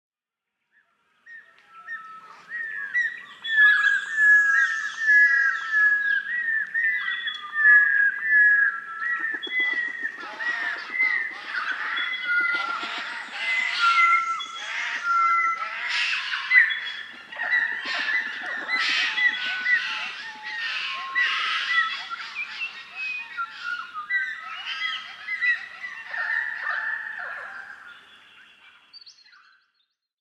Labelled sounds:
White-winged Chough (Corcorax melanorhamphos)
- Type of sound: call
- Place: Capertee National Park, NSW, Australia
- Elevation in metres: 440
- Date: 2015-08-21 08:30
- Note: Whistles and scolds from a group